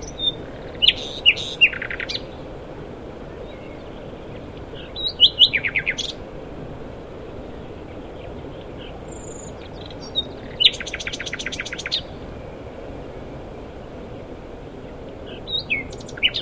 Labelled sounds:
Common Nightingale (Luscinia megarhynchos)
- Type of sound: song